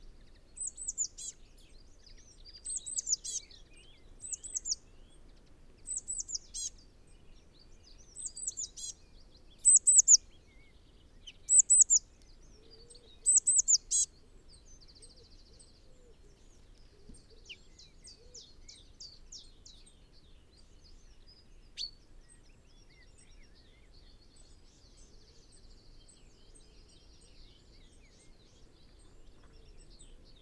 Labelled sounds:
Eurasian Blue Tit (Cyanistes caeruleus)
- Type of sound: call
- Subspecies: obscurus
- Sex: male
- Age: adult
- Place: Ryedale District, (near West Lutton), North Yorkshire, England, United Kingdom
- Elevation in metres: 100
- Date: 2022-04-16 06:40